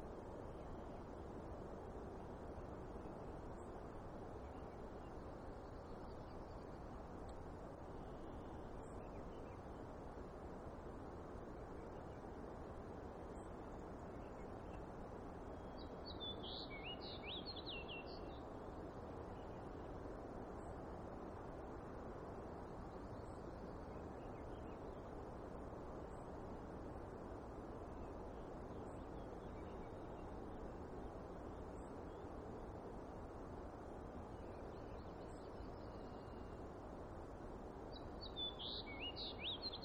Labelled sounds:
Red Fox Sparrow (Passerella iliaca)
- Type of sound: song